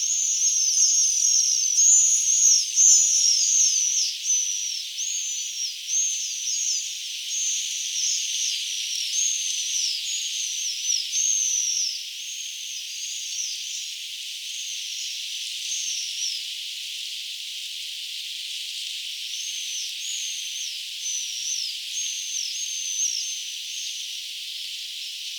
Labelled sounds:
Plain Swift (Apus unicolor)